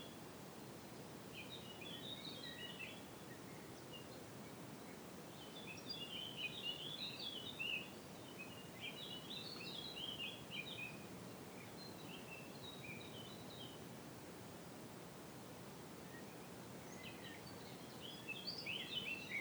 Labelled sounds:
Eurasian Blackcap (Sylvia atricapilla)
- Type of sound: song